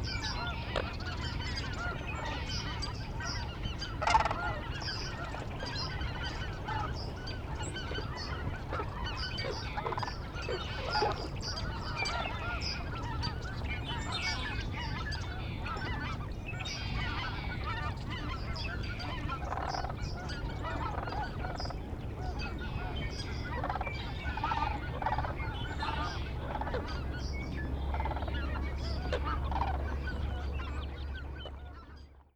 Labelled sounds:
Sandhill Crane (Antigone canadensis)
- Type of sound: flight call